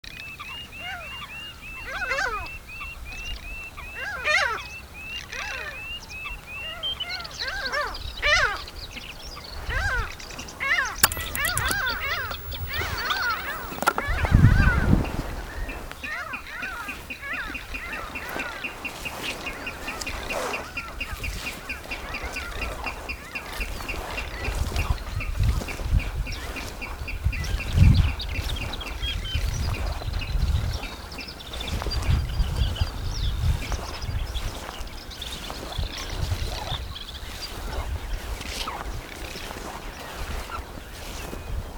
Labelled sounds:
Mediterranean Gull (Ichthyaetus melanocephalus)
- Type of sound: flight call
- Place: Apanasenkovskiy rayon, Stavropolskiy kray, Russian Federation
- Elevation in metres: 10
- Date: 2017-04-14 07:30